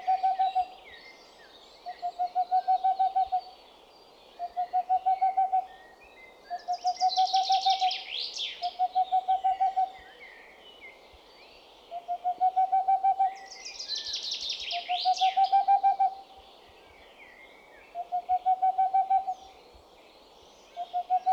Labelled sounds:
Boreal Owl (Aegolius funereus)
- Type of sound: song